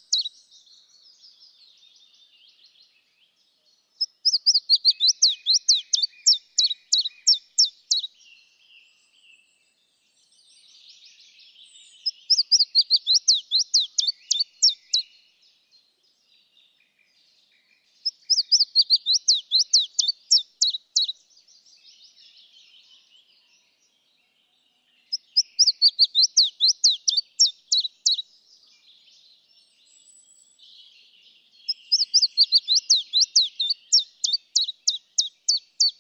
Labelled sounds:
Common Chiffchaff (Phylloscopus collybita)